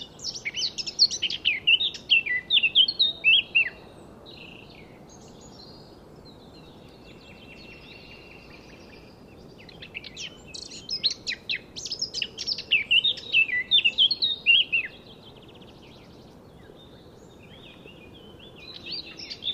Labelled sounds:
Eurasian Blackcap (Sylvia atricapilla)
- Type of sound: song